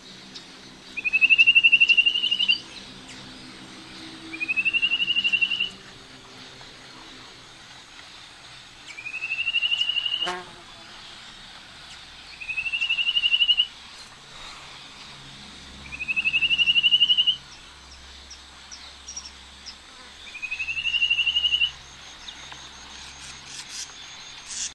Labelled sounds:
Grey-capped Warbler (Eminia lepida)
- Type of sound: song